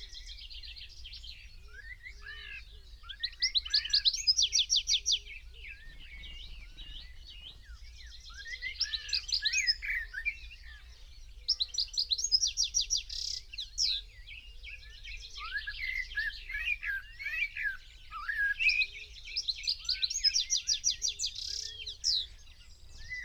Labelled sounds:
European Goldfinch (Carduelis carduelis)
- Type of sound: song